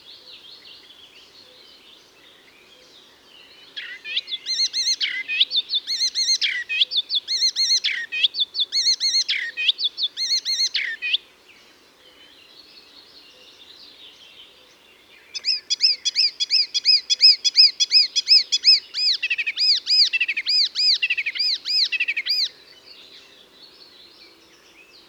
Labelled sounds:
Icterine Warbler (Hippolais icterina)
- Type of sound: song